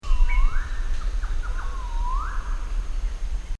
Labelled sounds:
Magnificent Riflebird (Ptiloris magnificus)
- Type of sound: song
- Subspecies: alberti
- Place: Iron Range National Park, QLD, Australia
- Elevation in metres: 100